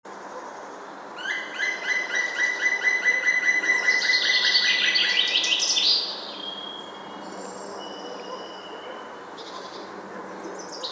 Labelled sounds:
Black Woodpecker (Dryocopus martius)
- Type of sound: Advertising-call
- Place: Westerheide, Bussum, Netherlands
- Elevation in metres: 20
- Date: 2009-03-28 16:00
- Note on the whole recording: Sex unknown